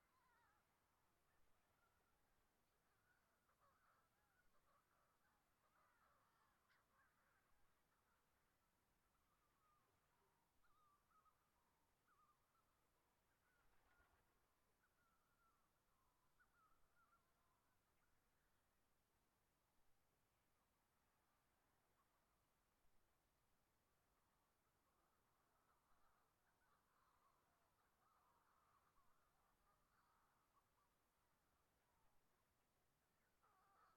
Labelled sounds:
Manx Shearwater (Puffinus puffinus)